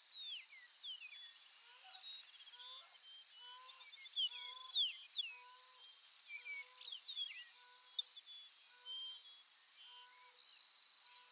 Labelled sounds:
Grasshopper Sparrow (Ammodramus savannarum)
- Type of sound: song